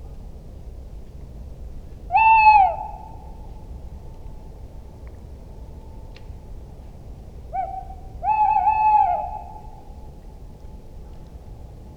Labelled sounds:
Tawny Owl (Strix aluco)
- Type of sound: song